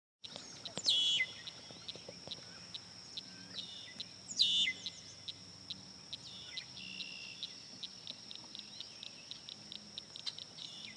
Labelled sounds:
Red-winged Blackbird (Agelaius phoeniceus)
- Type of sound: alarm call
- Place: Duck Creek Township (near Puxico), Stoddard County, Missouri, United States
- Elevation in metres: 100
- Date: 2015-05-28 08:30
- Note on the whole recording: Observed while walking the board walk